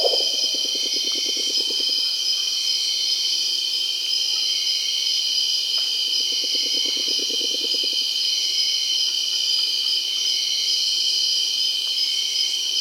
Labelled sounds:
Band-bellied Owl (Pulsatrix melanota)